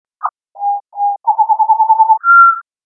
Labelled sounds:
Rufous-and-white Wren (Thryophilus rufalbus)
- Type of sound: song
- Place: Costa Rica Santa Rosa National Park, Costa Rica